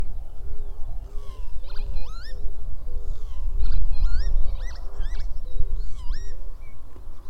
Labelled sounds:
Northern Lapwing (Vanellus vanellus)
- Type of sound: flight call
- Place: Great Britain (near Letwell), South Yorkshire, England, United Kingdom
- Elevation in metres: 60
- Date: 2020-04-11 07:30
- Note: The recording was not modified significantly. The bird was displaying over a ploughed agricultural field, with 3 other Northern Lapwings also present